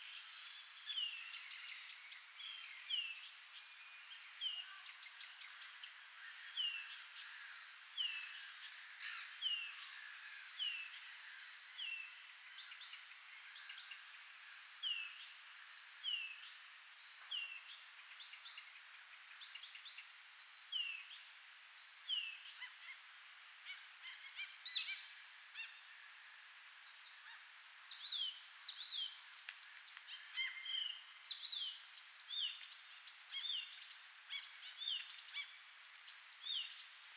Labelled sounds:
Blyth's Reed Warbler (Acrocephalus dumetorum)
- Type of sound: song